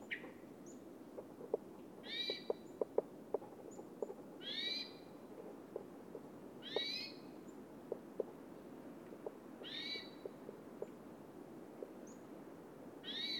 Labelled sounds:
Hermit Thrush (Catharus guttatus)
- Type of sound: call